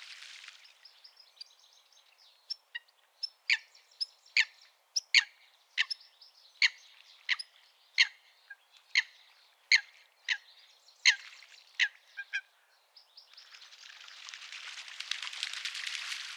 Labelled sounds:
Eurasian Coot (Fulica atra)